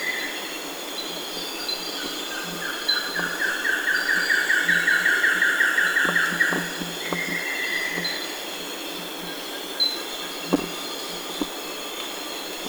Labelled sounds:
Amazonian Barred Woodcreeper (Dendrocolaptes certhia)
- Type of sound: song